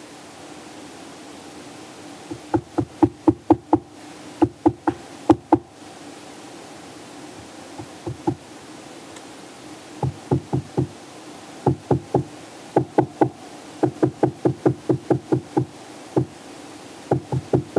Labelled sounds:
Black Woodpecker (Dryocopus martius)
- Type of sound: drumming